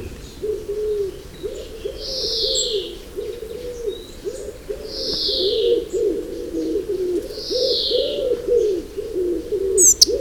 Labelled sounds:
Spotted Flycatcher (Muscicapa striata)